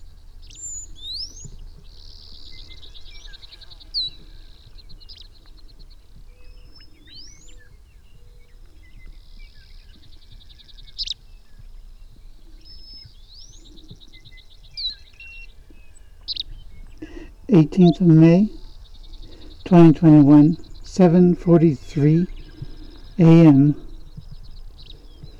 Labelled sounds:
Brewer's Sparrow (Spizella breweri)
- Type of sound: song